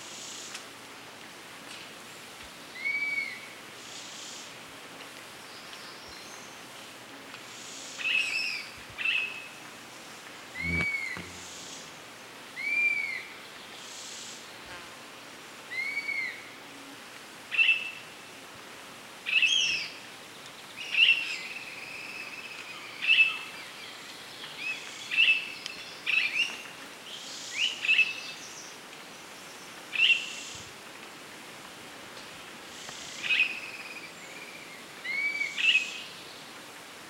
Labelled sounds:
Dusky-capped Flycatcher (Myiarchus tuberculifer)